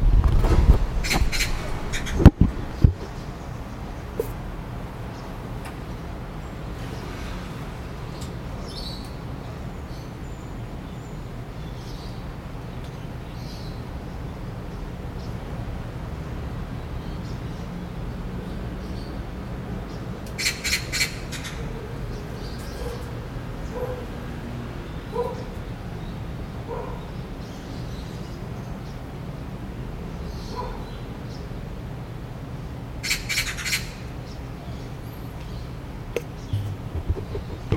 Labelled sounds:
Oriental Magpie (Pica serica)
- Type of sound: call